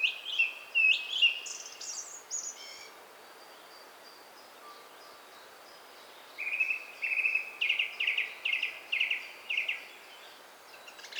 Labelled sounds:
Song Thrush (Turdus philomelos)
- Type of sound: song